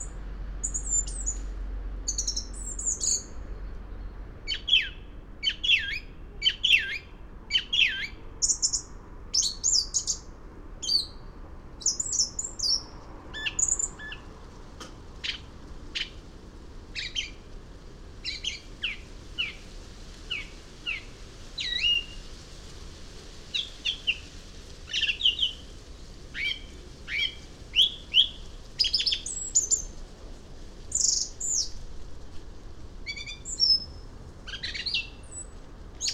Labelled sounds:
Song Thrush (Turdus philomelos)
- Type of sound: song